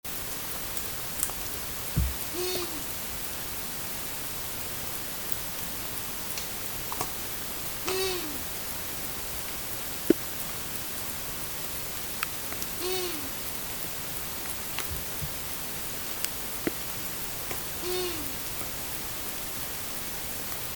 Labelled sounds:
Long-eared Owl (Asio otus)
- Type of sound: call
- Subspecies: otus
- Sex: female
- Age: adult
- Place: Baile nan Granndach, Strath Spè, Na Gaidhealtachd, Scotland, United Kingdom
- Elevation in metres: 220
- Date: 2021-03-04 00:48
- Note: Female calling